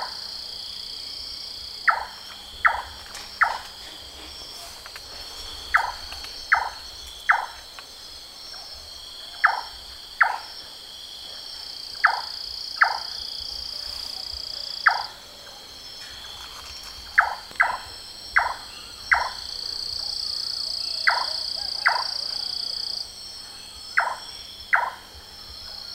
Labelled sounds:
Large-tailed Nightjar (Caprimulgus macrurus)
- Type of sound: song